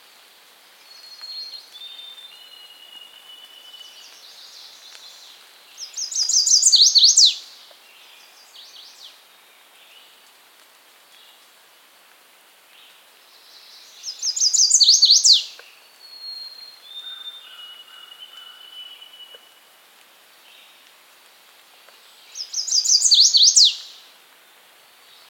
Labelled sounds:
Chestnut-sided Warbler (Setophaga pensylvanica)
- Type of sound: song